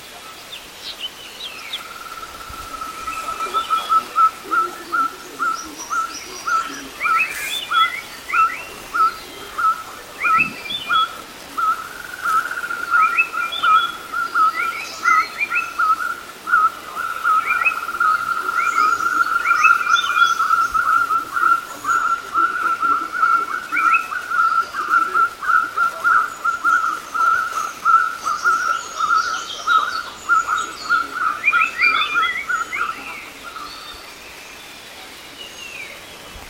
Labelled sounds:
Yellow-fronted Barbet (Psilopogon flavifrons)
- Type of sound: song
- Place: Kandy, Sri Lanka
- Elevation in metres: 600
- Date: 2014-12-11 06:30